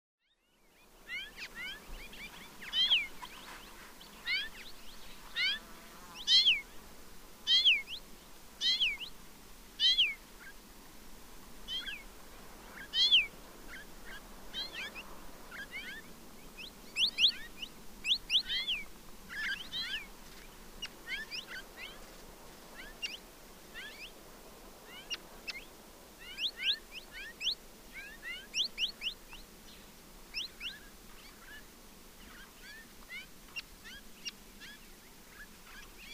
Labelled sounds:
Mongolian Finch (Bucanetes mongolicus)
- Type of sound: call
- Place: Sogety Valley, Kazakhstan
- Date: 2023-05-19 16:00